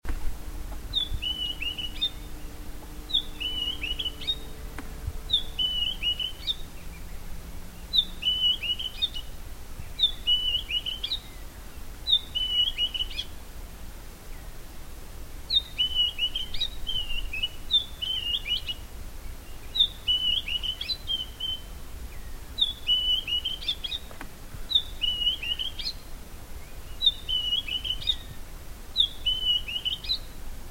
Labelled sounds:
White-browed Scrub Robin (Cercotrichas leucophrys)
- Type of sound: call
- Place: Aberdeen Plain, Western District, Eastern Cape, South Africa
- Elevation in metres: 1000
- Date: 2016-05-05 09:00